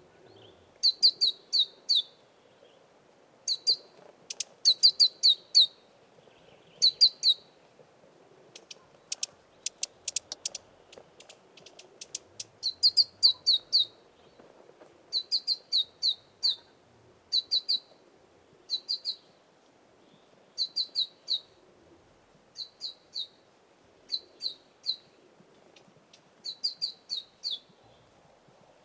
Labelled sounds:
Collared Sunbird (Hedydipna collaris)
- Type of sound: song